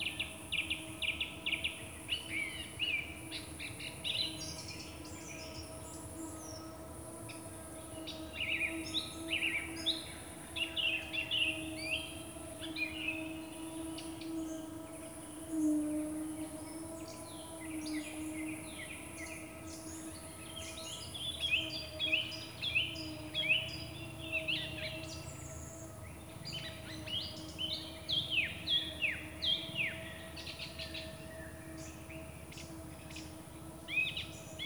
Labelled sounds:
Song Thrush (Turdus philomelos)